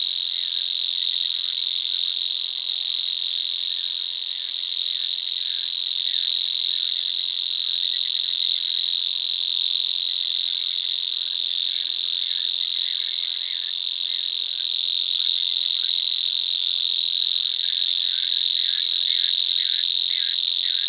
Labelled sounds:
Savi's Warbler (Locustella luscinioides)
- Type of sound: song